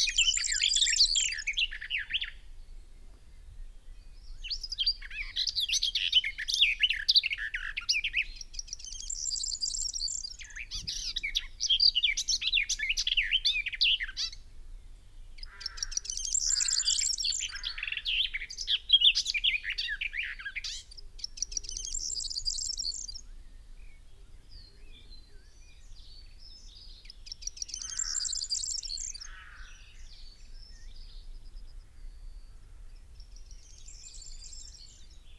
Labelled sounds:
Garden Warbler (Sylvia borin)
- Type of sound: song